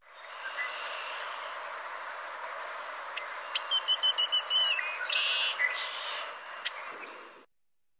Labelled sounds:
Red-winged Blackbird (Agelaius phoeniceus)
- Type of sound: call
- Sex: female
- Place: Montreal, Montreal, Quebec, Canada
- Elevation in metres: 10
- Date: 2013-03-03 19:30
- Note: Un son singulier émis par une femelle Carouge à épaulettes. A unfamiliar call of Red-winged Blackbird female